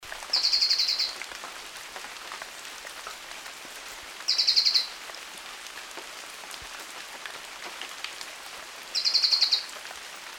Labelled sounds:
Silvery-fronted Tapaculo (Scytalopus argentifrons)
- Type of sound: call
- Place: Cerro Santiago, Comarca Ngäbe-Buglé, Panama
- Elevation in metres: 1600
- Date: 2011-06-24
- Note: Long version of call